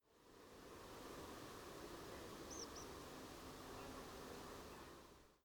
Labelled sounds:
Tree Pipit (Anthus trivialis)
- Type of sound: nocturnal flight call
- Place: Norwich, Norfolk, England, United Kingdom
- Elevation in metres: 10
- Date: 2021-09-14 02:18